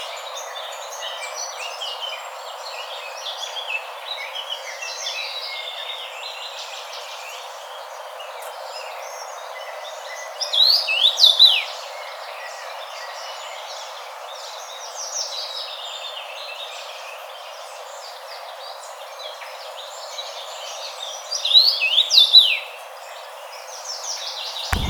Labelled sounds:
Common Rosefinch (Carpodacus erythrinus)
- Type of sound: song